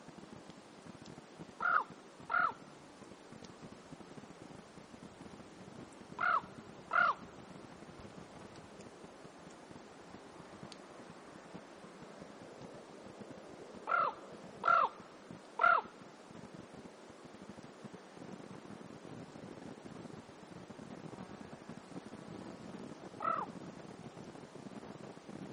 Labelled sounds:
Northern Raven (Corvus corax)
- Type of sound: call
- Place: Douglas River, Alaska, United States
- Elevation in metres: 8
- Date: 2016-08-08